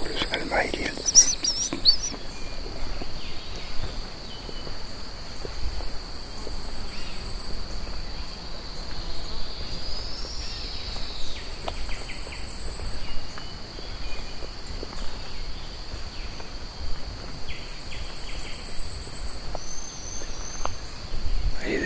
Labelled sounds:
Buff-banded Tyrannulet (Mecocerculus hellmayri)
- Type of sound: song